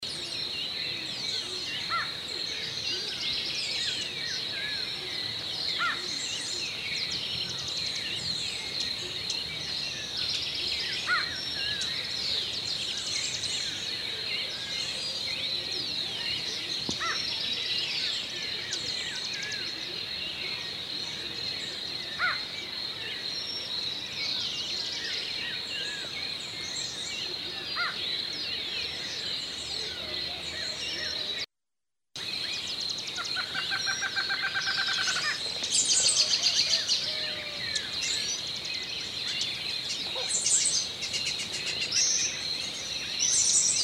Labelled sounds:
Lined Antshrike (Thamnophilus tenuepunctatus)
- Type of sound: call, song
- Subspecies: berlepschi
- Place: Zamora-Chinchipe: Bellavista, Palanda-Zumba road, Ecuador
- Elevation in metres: 1350
- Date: 2001-02-15 06:30